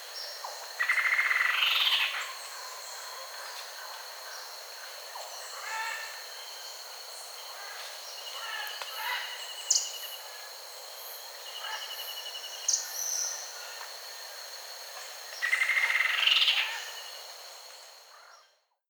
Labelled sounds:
Rusty-winged Antwren (Herpsilochmus frater)
- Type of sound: song
- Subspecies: frater
- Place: Napo: V.Sumaco: 1 km S "Wild Sumaco Lodge", Ecuador
- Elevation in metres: 1500
- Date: 2017-10-18 08:30